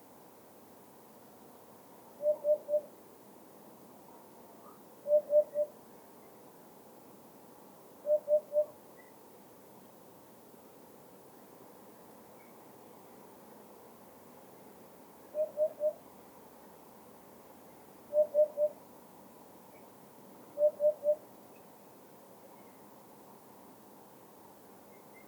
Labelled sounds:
Eurasian Hoopoe (Upupa epops)
- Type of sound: song